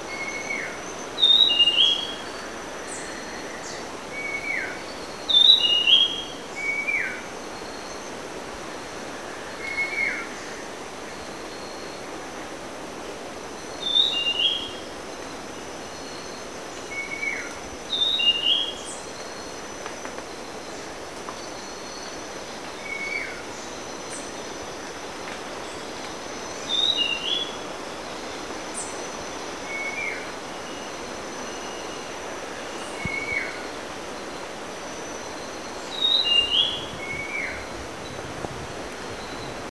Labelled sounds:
White-breasted Wood Wren (Henicorhina leucosticta)
- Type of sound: song